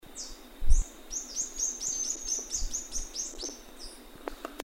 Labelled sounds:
Streaked Xenops (Xenops rutilans)
- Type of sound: song
- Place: Serra do Lopo, Extrema, Minas Gerais State, Brazil
- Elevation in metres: 1600
- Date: 2011-01-27 08:30